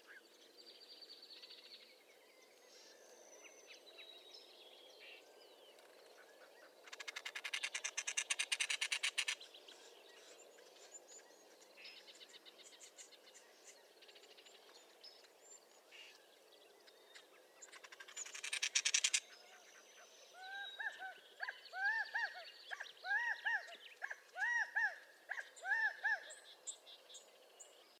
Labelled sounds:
Gambel's Quail (Callipepla gambelii)